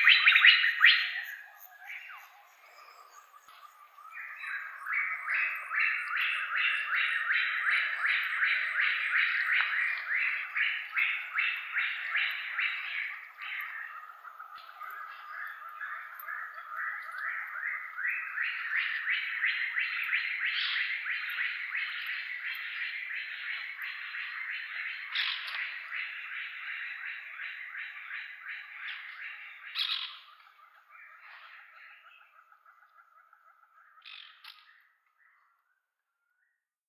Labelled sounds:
Stone Partridge (Ptilopachus petrosus)
- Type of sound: song